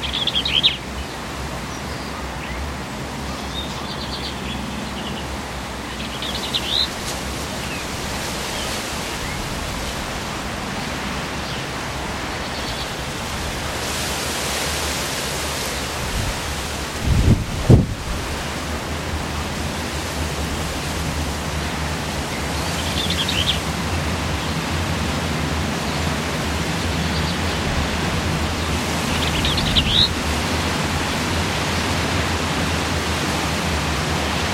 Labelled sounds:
Bell's Vireo (Vireo bellii)
- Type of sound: song